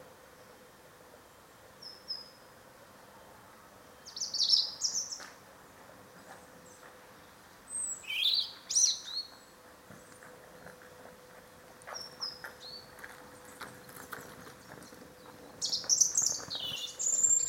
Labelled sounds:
European Robin (Erithacus rubecula)
- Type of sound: song